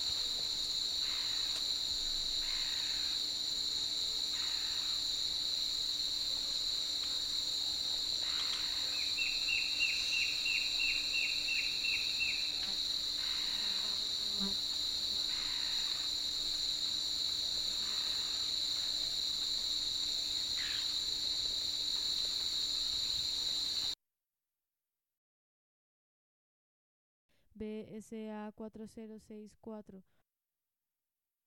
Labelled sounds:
Black-headed Antbird (Percnostola rufifrons)